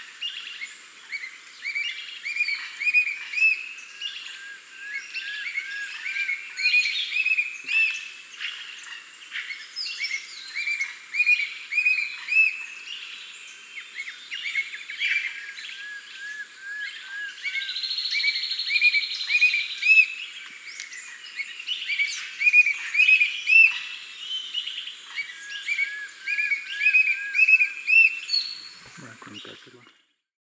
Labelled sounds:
Bright-rumped Attila (Attila spadiceus)
- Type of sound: song